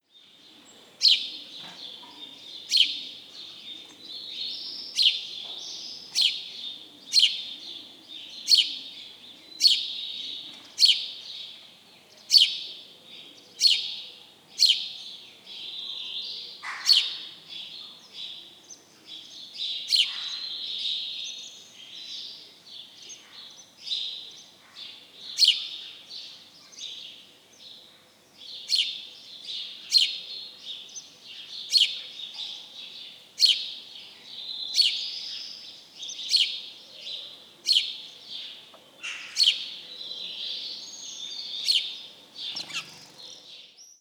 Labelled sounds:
House Sparrow (Passer domesticus)
- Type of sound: call
- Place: Cordes-sur-Ciel, Tarn, Occitanie, France
- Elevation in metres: 280
- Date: 2020-04-09 07:00